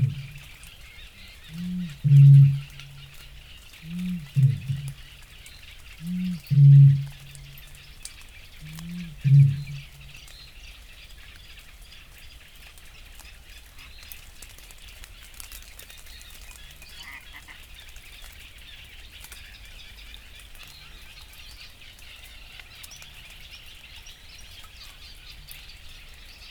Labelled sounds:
Eurasian Bittern (Botaurus stellaris)
- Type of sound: song